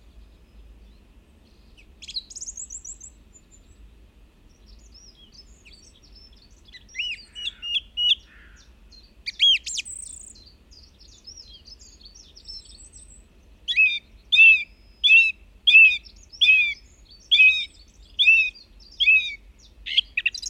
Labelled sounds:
Song Thrush (Turdus philomelos)
- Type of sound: song